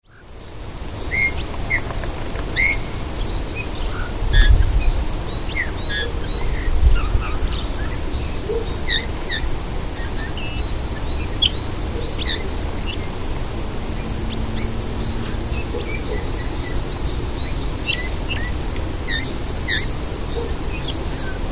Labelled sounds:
Eurasian Bullfinch (Pyrrhula pyrrhula)
- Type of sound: song
- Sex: female
- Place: Knudå-dalen, Ry, Skanderborg, Central Denmark Region, Denmark
- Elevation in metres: 20
- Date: 2003-07-03 12:00
- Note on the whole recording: Female song